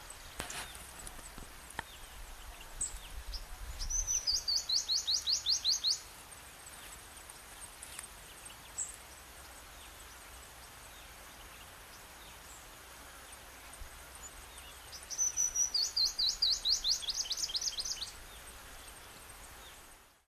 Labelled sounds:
Purple Sunbird (Cinnyris asiaticus)
- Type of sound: call